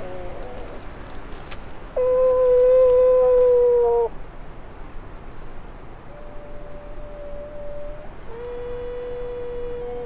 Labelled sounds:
Magenta Petrel (Pterodroma magentae)
- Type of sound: call